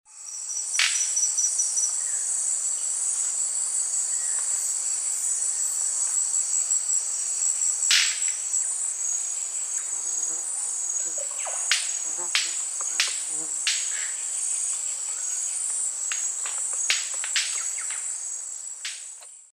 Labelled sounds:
White-bearded Manakin (Manacus manacus)
- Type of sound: wing snaps
- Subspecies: interior
- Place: Loreto: between Iquitos and mouth of Río Napo, Peru
- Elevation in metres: 100